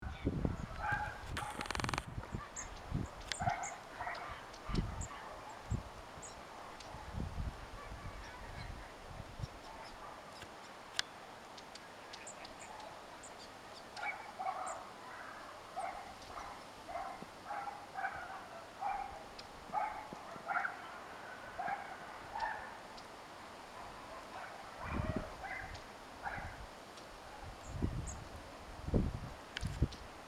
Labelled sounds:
Long-tailed Tit (Aegithalos caudatus)
- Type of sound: call
- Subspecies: caudatus
- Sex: male
- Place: Toky, Pidvolochys'kyi district, Ternopil's'ka oblast, Ukraine
- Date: 2018-02-24 14:55